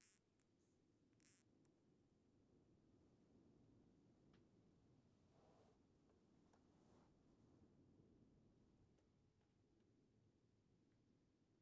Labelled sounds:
Tosevsk's Plump Bush-cricket (Isophya tosevski)
- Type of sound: calling song